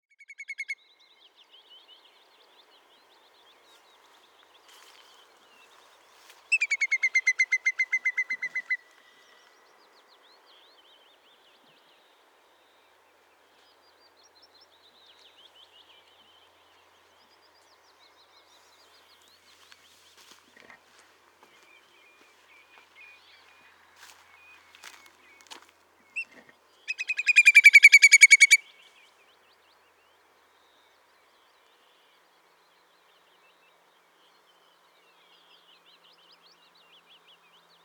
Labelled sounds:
Eurasian Whimbrel (Numenius phaeopus)
- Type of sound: alarm call, flight call
- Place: Gildeskål, Nordland, Norway
- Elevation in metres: 360
- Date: 2022-06-29 19:30